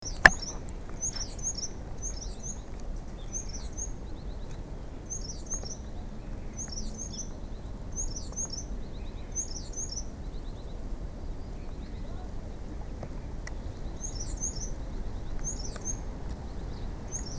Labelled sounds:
Fire-capped Tit (Cephalopyrus flammiceps)
- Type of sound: song
- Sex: male
- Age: adult
- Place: Shergaon, India
- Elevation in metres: 2000
- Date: 2019-03-27 10:19